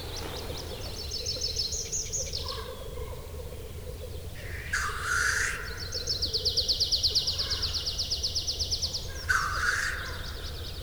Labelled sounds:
Black Grouse (Lyrurus tetrix)
- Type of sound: song